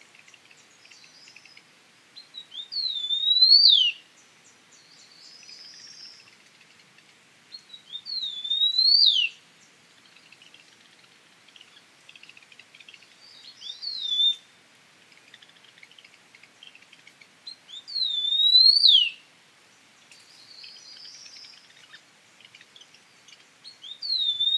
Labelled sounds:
Sunda Bush Warbler (Horornis vulcanius)
- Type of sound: song